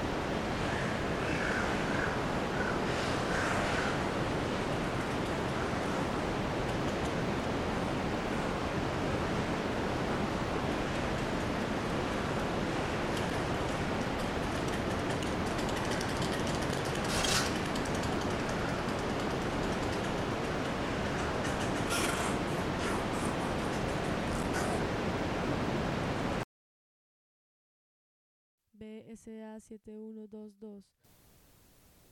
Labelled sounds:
Oilbird (Steatornis caripensis)